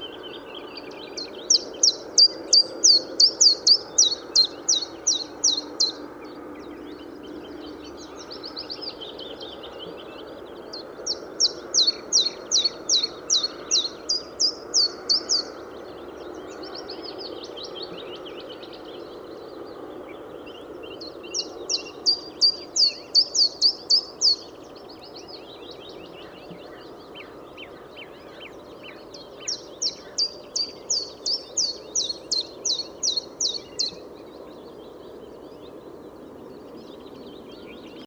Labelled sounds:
Common Chiffchaff (Phylloscopus collybita)
- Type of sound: song